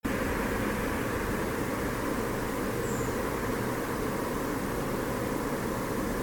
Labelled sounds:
Redwing (Turdus iliacus)
- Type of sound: nocturnal flight call
- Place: Great Britain (near Stirling), Stirling, Scotland, United Kingdom
- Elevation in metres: 10
- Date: 2020-09-27 21:00